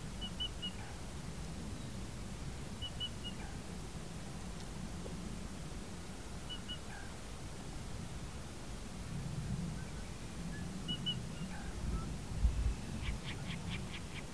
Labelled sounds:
Black Rail (Laterallus jamaicensis)
- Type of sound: song